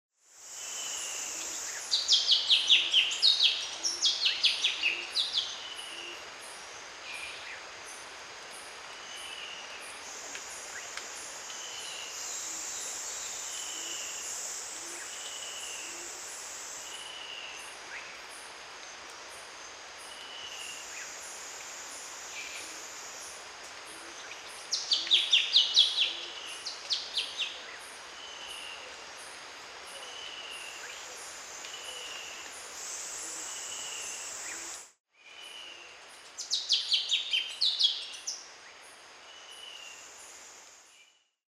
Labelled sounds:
Obscure Honeyeater (Caligavis obscura)
- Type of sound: song
- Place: Upper Nena River, West Sepik Province, Papua New Guinea
- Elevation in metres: 425
- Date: 2009-12-06 06:20